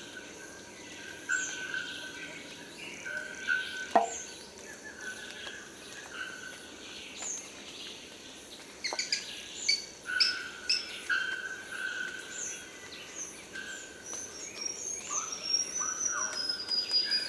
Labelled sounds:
Brown-breasted Bamboo Tyrant (Hemitriccus obsoletus)
- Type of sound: song